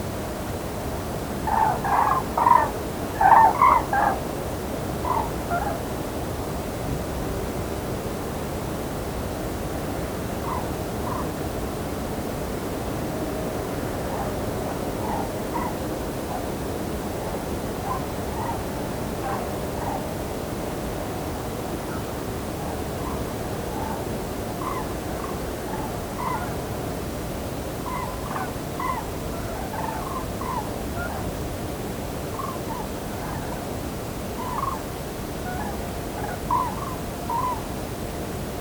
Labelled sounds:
Common Crane (Grus grus)
- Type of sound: nocturnal flight call
- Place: Massena (near Villeneuve-d'Ascq), Nord, Hauts-de-France, France
- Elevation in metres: 30
- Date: 2022-02-24 02:01